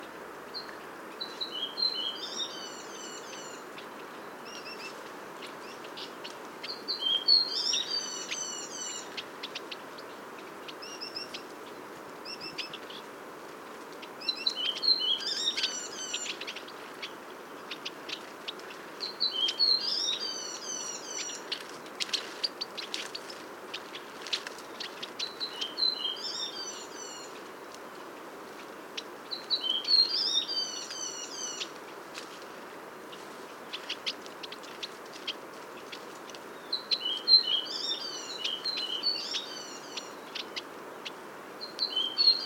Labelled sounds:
Grey-cheeked Fulvetta (Alcippe morrisonia)
- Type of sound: song
- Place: Nanheng, Taiwan
- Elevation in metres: 1400
- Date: 2020-05-14 06:00